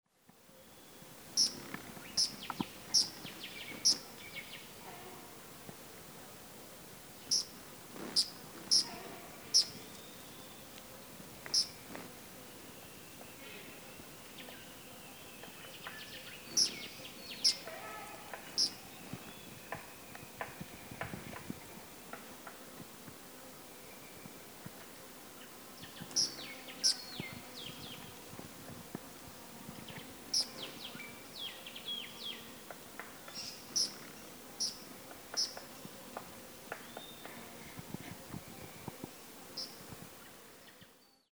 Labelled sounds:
Tumbes Hummingbird (Thaumasius baeri)
- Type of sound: call, drumming
- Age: adult
- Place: Reserva Natural La Ceiba (Zapotillo - Loja) Malvas, Ecuador
- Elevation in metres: 260
- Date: 2017-03-10 07:00